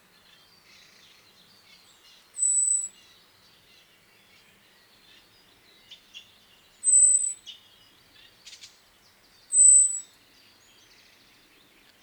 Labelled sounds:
Common Blackbird (Turdus merula)
- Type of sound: call